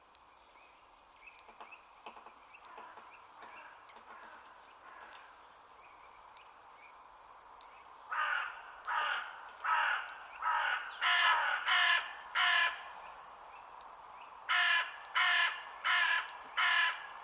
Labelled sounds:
Great Spotted Woodpecker (Dendrocopos major)